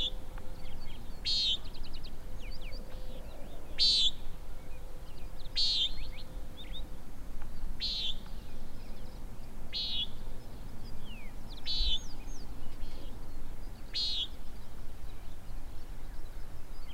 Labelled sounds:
Common Nighthawk (Chordeiles minor)
- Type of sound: song